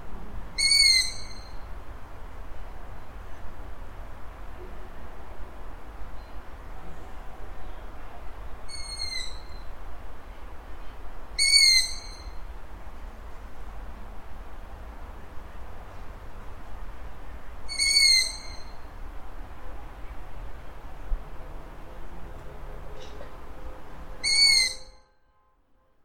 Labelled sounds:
Long-eared Owl (Asio otus)
- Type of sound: call